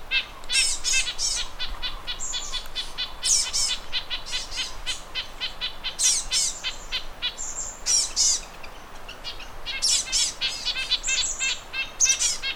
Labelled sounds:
Red-breasted Nuthatch (Sitta canadensis)